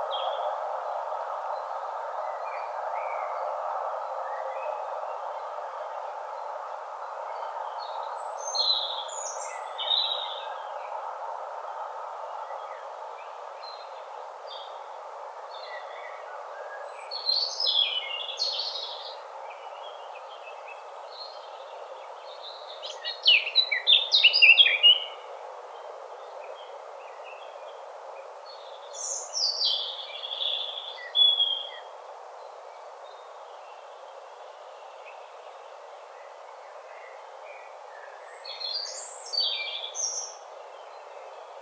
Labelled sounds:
European Robin (Erithacus rubecula)
- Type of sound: song